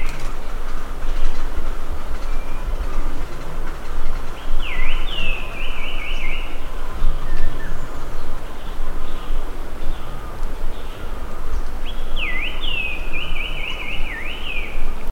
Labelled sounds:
Rufous-backed Sibia (Leioptila annectens)
- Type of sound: song